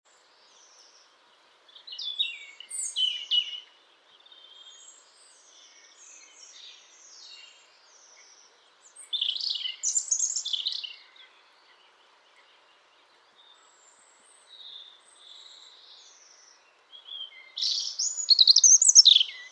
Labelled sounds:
European Robin (Erithacus rubecula)
- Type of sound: song
- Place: Geel, Antwerpen, Vlaanderen, Belgium
- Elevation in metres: 20
- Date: 2021-03-03 19:30